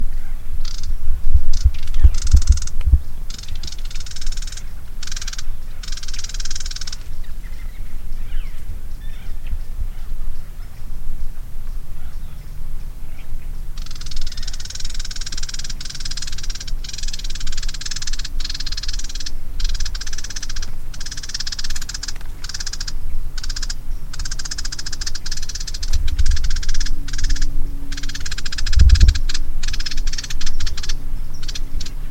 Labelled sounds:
Wrentit (Chamaea fasciata)
- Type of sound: call
- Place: La Verne, Los Angeles County, California, United States
- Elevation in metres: 440
- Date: 2015-12-21 07:47
- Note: Recorded in chaparral at a range of about three meters. Habitat: north-facing slope with chaparral, live oaks, and close to a wetland. In the foothills of the San Gabriel Mountains. Equipment: Sony PCM-M10 recorder and a Sennheiser ME67 microphone. Modifications to the file: cropped at both ends